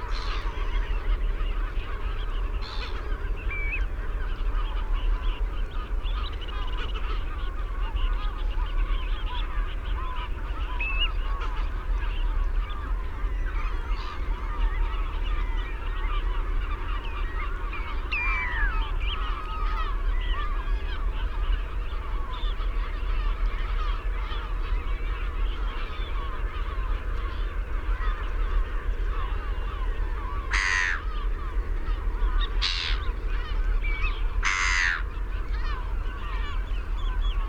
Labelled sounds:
Black-headed Gull (Chroicocephalus ridibundus)
- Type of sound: call